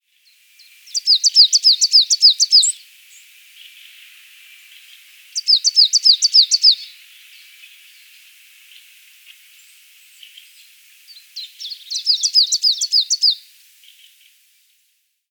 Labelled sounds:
Coal Tit (Periparus ater)
- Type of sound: song
- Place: Staupshaugen, Levanger, Nord-Trøndelag, Norway
- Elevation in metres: 20
- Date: 2015-06-07 12:00